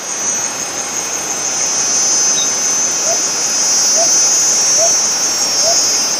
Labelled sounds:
Ruddy Ground Dove (Columbina talpacoti)
- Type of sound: song
- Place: Porto Franco, Maranhão Ecopousada Brasil, Brazil
- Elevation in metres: 280
- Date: 2019-07-14 16:49